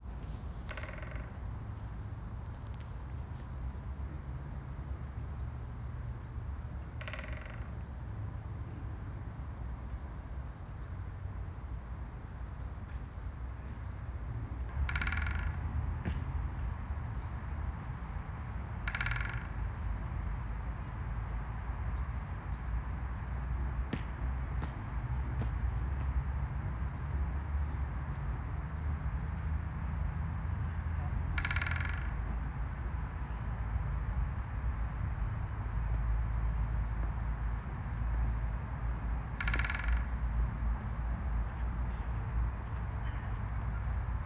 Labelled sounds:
Great Spotted Woodpecker (Dendrocopos major)
- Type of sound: call, drumming
- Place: Siping Botanical Garden, Siping, Jilin, China
- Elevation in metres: 200
- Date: 2023-04-14 08:00